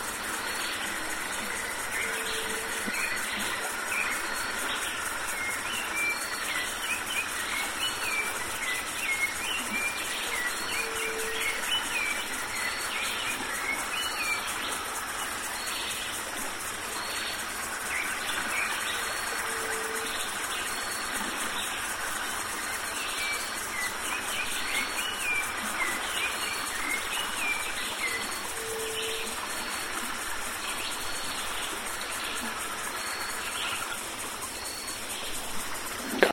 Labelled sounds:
Greater Ani (Crotophaga major)
- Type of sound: song